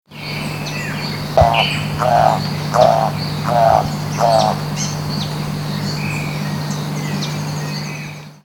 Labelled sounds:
Spot-billed Toucanet (Selenidera maculirostris)
- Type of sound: song
- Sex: male
- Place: Alto Ribeira State Park (PETAR), São Paulo State, Brazil
- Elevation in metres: 500
- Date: 2008-10-29 10:00
- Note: Male call perched on "embauba tree" near female